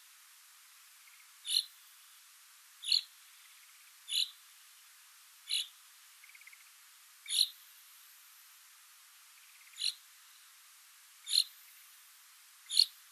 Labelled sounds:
Common Chaffinch (Fringilla coelebs)
- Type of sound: call